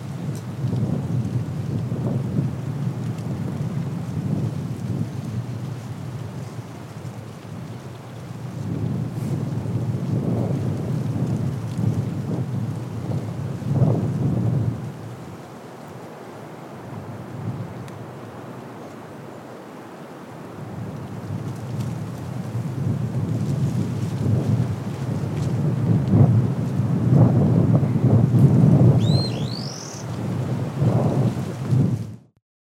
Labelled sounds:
Golden-browed Chat-Tyrant (Silvicultrix pulchella)
- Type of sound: call